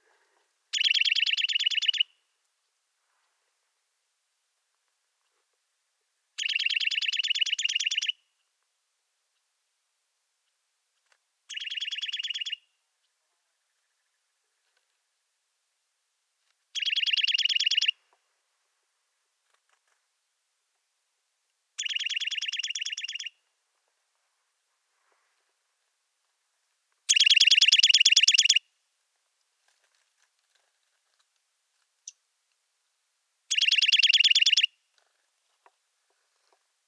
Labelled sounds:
Juniper Titmouse (Baeolophus ridgwayi)